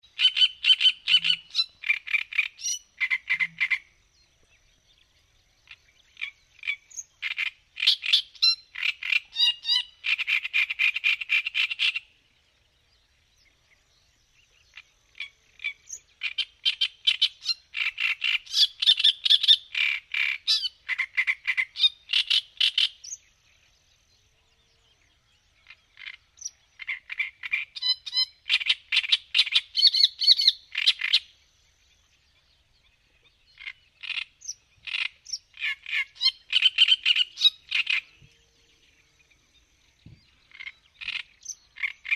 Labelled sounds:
Great Reed Warbler (Acrocephalus arundinaceus)
- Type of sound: song
- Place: Arles, Bouches-du-Rhône, Provence-Alpes-Côte d'Azur, France
- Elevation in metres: 0
- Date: 2020-06-07 06:00